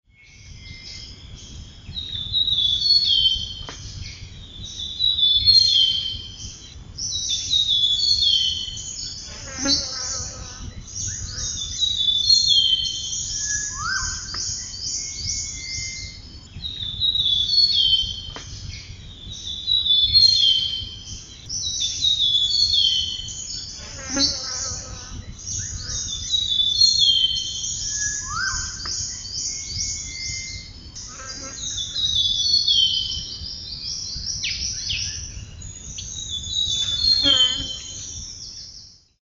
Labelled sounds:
Brown Fulvetta (Alcippe brunneicauda)
- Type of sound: Song